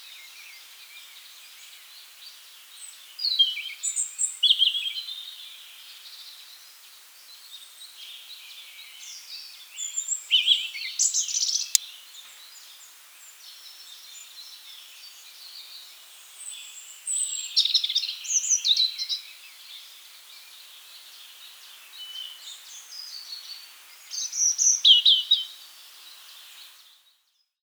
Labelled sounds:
European Robin (Erithacus rubecula)
- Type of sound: song